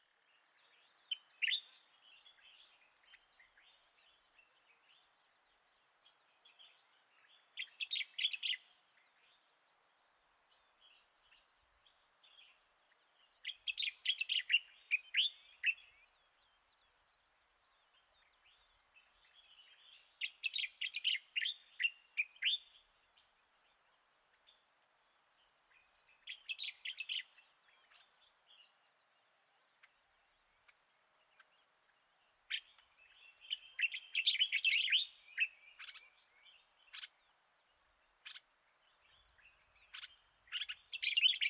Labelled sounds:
Common Bulbul (Pycnonotus barbatus)
- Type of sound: call, song
- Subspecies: inornatus
- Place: Diakhanor, Palmarin, Fatick, Senegal
- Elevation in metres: 0
- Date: 2016-01-29 07:15